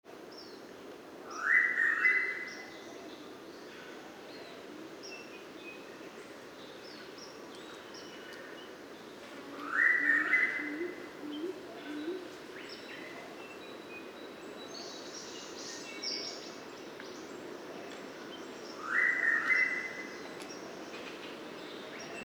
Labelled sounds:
Noisy Pitta (Pitta versicolor)
- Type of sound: song
- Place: Mt Lewis, Atherton Tableland, Qld, Australia
- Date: 2011-12-23 08:50